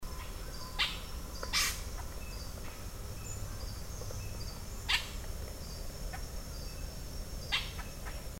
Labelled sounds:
Puff-throated Bulbul (Alophoixus pallidus)
- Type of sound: call
- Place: Khao Yai National Park, Nakhon Ratchasima, Thailand
- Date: 2012-12-08 16:07
- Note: Bird in understorey along Radar Road. Not seen at moment of recording, but there were Puff-throated Bulbuls around. Recorded with internal microphone of Edirol R09-HR